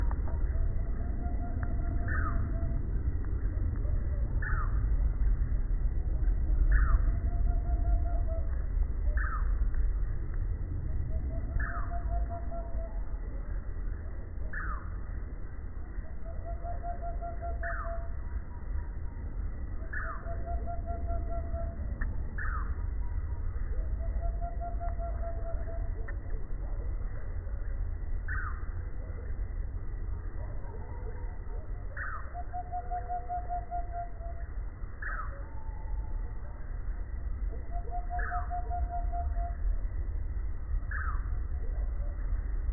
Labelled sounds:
Eared Poorwill (Nyctiphrynus mcleodii)
- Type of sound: song
- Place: Parque Nacional Barranca del Cupatitzio, Uruapan, Michoacán, Mexico
- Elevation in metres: 1800
- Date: 2017-04-26 21:00